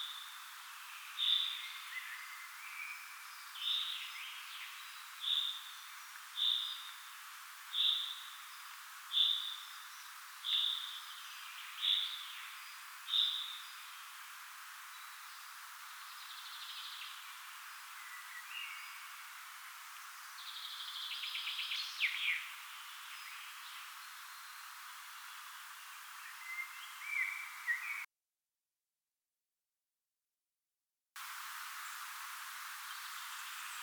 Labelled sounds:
Common Chaffinch (Fringilla coelebs)